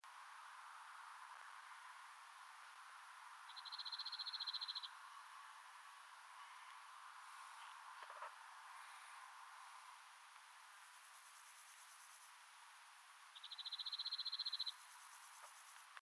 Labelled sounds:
Cirl Bunting (Emberiza cirlus)
- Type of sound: song
- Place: Brac, Postira env., Croatia
- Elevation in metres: 140
- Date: 2018-09-17 09:57